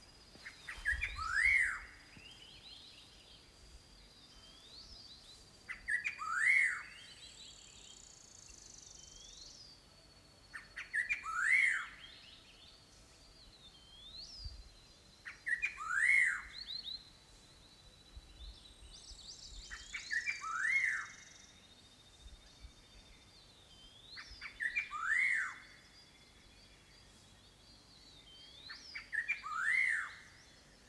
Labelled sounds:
Great Parrotbill (Conostoma aemodium)
- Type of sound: song
- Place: Wawu Shan (summit), Sichuan, China
- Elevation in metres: 1700
- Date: 2022-06-08 10:25